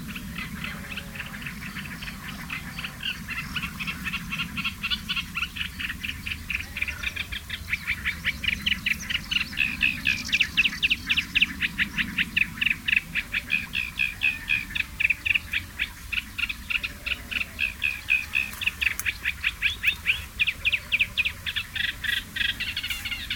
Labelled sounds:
Eurasian Reed Warbler (Acrocephalus scirpaceus)
- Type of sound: song